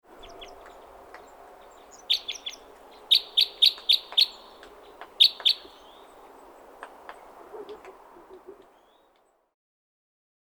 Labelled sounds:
Red Crossbill (Loxia curvirostra)
- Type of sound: flight call
- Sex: male
- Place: Gmina Lipowiec Kościelny, mławski, mazowieckie, Poland
- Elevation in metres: 160
- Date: 2014-03-14 14:30